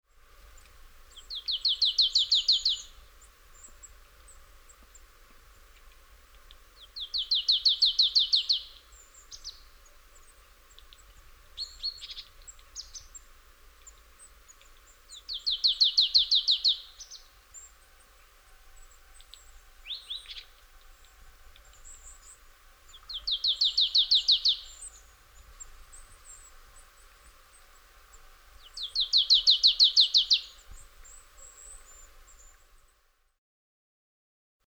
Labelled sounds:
Marsh Tit (Poecile palustris)
- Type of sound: song
- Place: Gmina Iłowo-Osada, Działdowo County, Warmian-Masurian Voivodeship, Poland
- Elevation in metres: 140
- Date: 2017-01-13 08:00
- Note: Same bird XC350287. Habitat: young oak woods